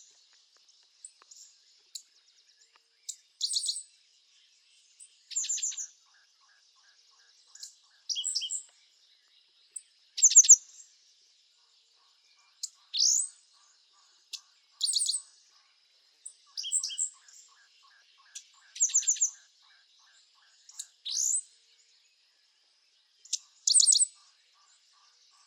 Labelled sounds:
Five-striped Sparrow (Amphispizopsis quinquestriata)
- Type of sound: song